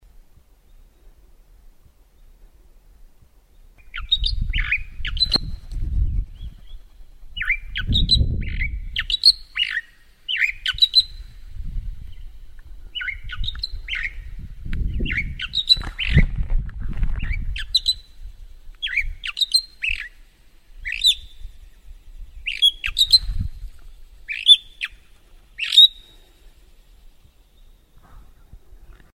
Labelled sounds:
Galapagos Mockingbird (Mimus parvulus)
- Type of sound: song
- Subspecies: parvulus
- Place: Islas Galápagos, Ecuador
- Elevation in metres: 30
- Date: 2018-08-08 16:30